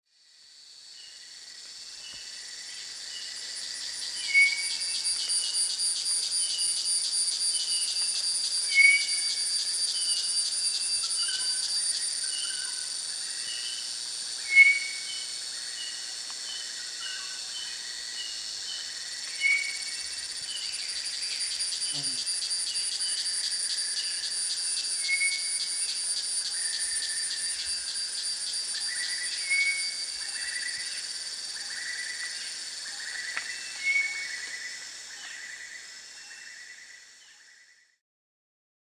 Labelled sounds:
Maroon-breasted Philentoma (Philentoma velata)
- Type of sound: call
- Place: Danum Valley, Sabah, Borneo, Malaysia
- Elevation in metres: 240
- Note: whistle